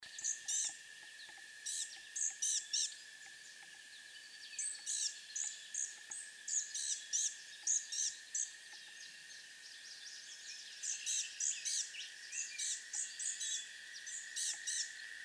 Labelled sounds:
Blue-grey Gnatcatcher (Polioptila caerulea)
- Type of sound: alarm call
- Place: Stony Creek Metropark, Macomb County, Michigan, United States
- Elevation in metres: 240
- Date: 2016-05-07 18:00
- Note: Bird seen quite alarmed with my presence